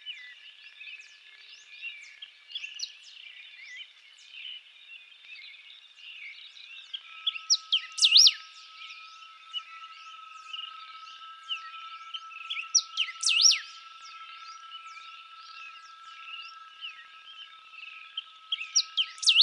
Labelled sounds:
Golden-billed Saltator (Saltator aurantiirostris)
- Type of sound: dawn song